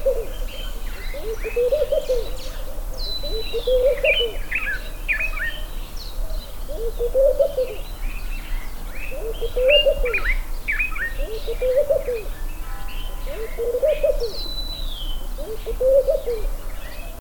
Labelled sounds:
Laughing Dove (Spilopelia senegalensis)
- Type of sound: song